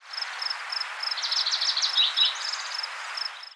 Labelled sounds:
Green-tailed Towhee (Pipilo chlorurus)
- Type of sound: song
- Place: Sylvan Dale Guest Ranch, Larimer County, Colorado, United States
- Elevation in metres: 1600
- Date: 2016-07-08 08:06
- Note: Towhee was singing from a scruby hillside about 2 feet off the ground